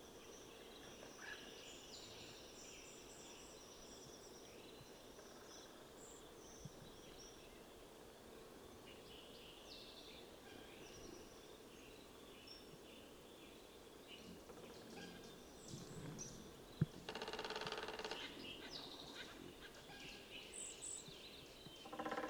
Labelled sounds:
Acorn Woodpecker (Melanerpes formicivorus)